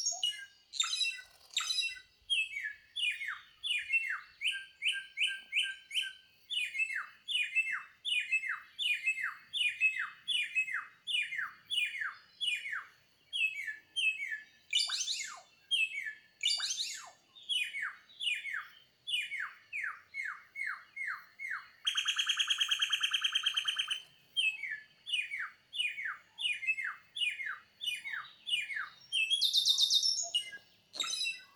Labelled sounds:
Bare-throated Whistler (Pachycephala nudigula)
- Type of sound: song